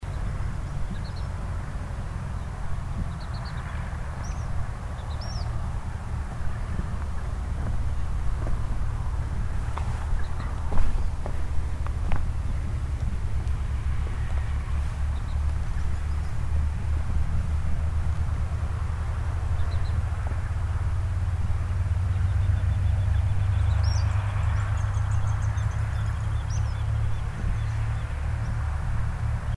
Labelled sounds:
Southern Scrub Flycatcher (Sublegatus modestus)
- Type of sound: call
- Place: Argentina Aeropuerto de la ciudad de Catamarca, Catamarca, Argentina
- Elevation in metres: 200
- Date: 2012-04-25